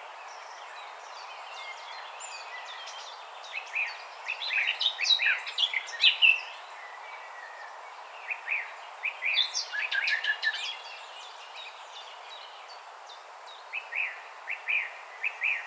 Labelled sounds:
Eurasian Blackcap (Sylvia atricapilla)
- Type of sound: song